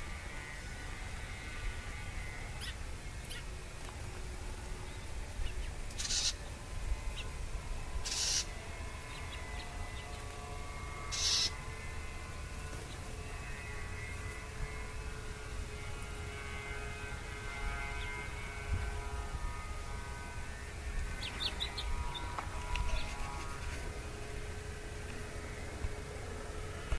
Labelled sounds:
Sinaloa Wren (Thryophilus sinaloa)
- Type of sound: call
- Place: Guadalajara, Jalisco, Mexico
- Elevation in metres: 1500
- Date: 2013-02-07 10:30
- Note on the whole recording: Selva baja caducifolia, alimentandose